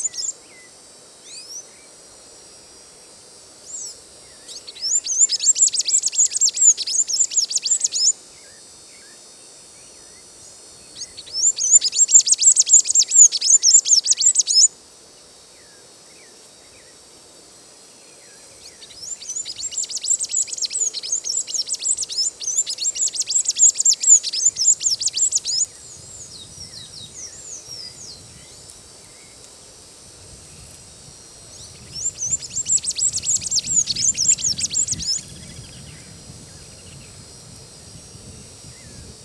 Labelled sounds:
Palm Tanager (Thraupis palmarum)